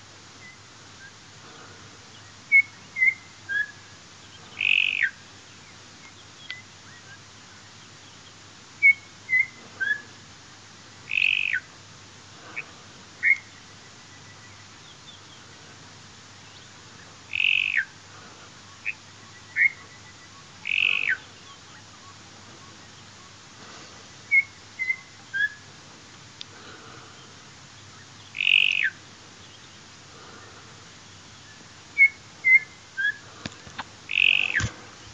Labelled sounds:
Chinspot Batis (Batis molitor)
- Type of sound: call